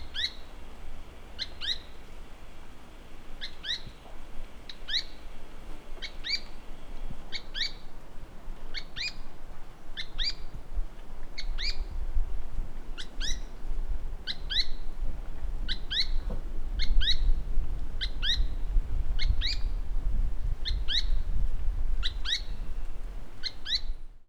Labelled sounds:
Azara's Spinetail (Synallaxis azarae)
- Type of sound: song